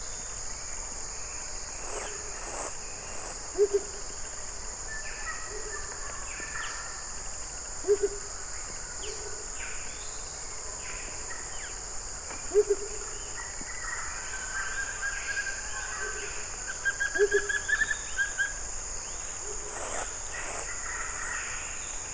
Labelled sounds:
Pectoral Sparrow (Arremon taciturnus)
- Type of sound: song
- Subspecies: taciturnus
- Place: Lower Rio Caura area, Bolivar, Venezuela
- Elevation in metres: 50
- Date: 1997-03-26 09:00
- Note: ID certainty 100%. (Archiv. tape 55 side A track 24 seq. A)